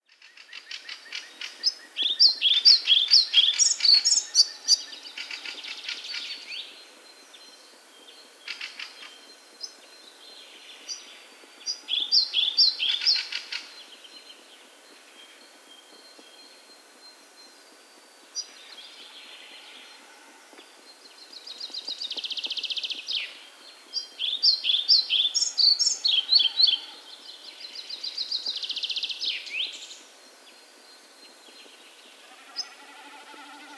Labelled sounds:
European Pied Flycatcher (Ficedula hypoleuca)
- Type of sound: call, song
- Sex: male
- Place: Ruotila, Kouvola, Kymenlaakso, Finland
- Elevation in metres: 40
- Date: 2017-05-13 08:06